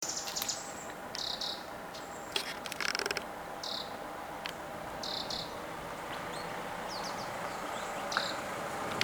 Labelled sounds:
Little Pied Flycatcher (Ficedula westermanni)
- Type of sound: alarm call
- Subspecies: australorientis
- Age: adult
- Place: Yuksom, Sikkim, India
- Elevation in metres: 1700
- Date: 2020-03-19 14:16
- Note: The other background noise is of a car. The alarm call was due to a Collared Owlet's call. Recorded in SONY ICD-PX470